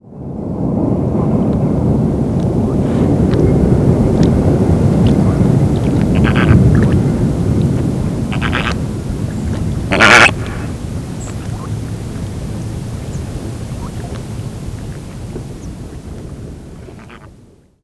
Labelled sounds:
Chilean Flamingo (Phoenicopterus chilensis)
- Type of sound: call
- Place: San Pedro de Atacama (near Machuca), El Loa, Antofagasta, Chile
- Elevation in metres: 4200
- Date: 2019-04-03 10:30